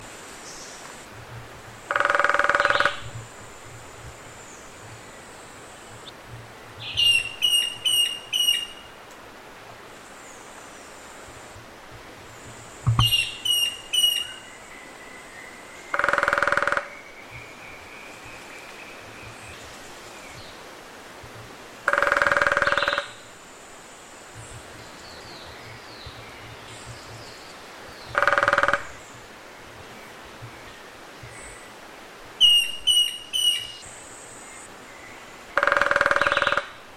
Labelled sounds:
Yellow-browed Woodpecker (Piculus aurulentus)
- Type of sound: drumming, song
- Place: Reserva Biológica do Aguaí, Nova Veneza, Santa Catarina, Santa Catarina, Brazil
- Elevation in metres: 320
- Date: 2013-11-15 10:30
- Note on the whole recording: Distance to mic. 15 m. Submontane forest